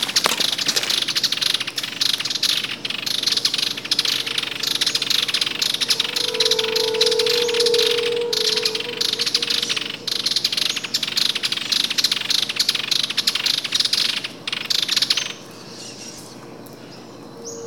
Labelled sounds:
Plain Softtail (Thripophaga fusciceps)
- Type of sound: song
- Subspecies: obidensis
- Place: Humaitá, Amazonas, Brazil
- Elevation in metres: 40
- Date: 2018-07-28 07:00
- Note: In heavily modified area, near the bank of the Madeira, partially cleared for cultivation and with many Cecropia